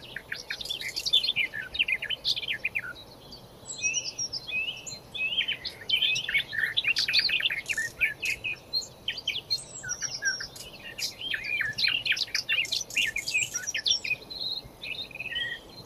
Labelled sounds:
Thrush Nightingale (Luscinia luscinia)
- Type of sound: song